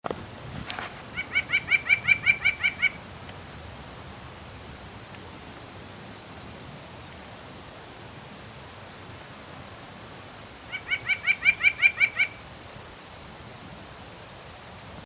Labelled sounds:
White-breasted Nuthatch (Sitta carolinensis)
- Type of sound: song
- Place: Desatoya Range, Lander County, Nevada, United States
- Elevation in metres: 2300
- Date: 2017-06-08 12:00